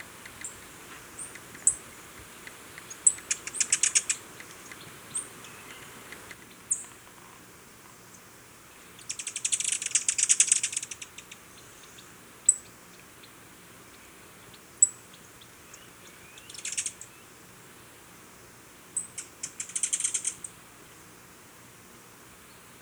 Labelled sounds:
Superciliaried Hemispingus (Thlypopsis superciliaris)